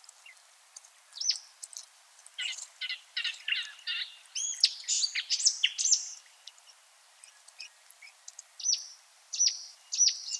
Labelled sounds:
Marsh Warbler (Acrocephalus palustris)
- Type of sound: song